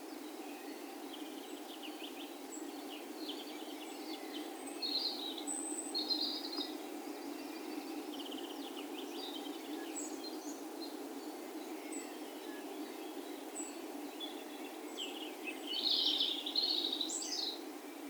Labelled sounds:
European Robin (Erithacus rubecula)
- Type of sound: song